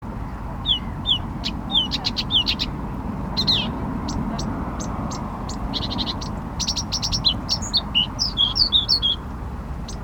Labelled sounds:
Paddyfield Warbler (Acrocephalus agricola)
- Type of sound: song
- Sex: male
- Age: adult
- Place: Cheboksary, Gorod Cheboksary, Chuvashia, Russian Federation
- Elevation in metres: 60
- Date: 2023-06-05 08:30